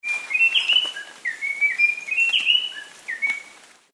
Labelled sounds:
Munchique Wood Wren (Henicorhina negreti)
- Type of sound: song
- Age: adult
- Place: PNN Tatamá - Cerro Montezuma, Colombia
- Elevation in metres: 1600
- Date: 2019-10-13 08:00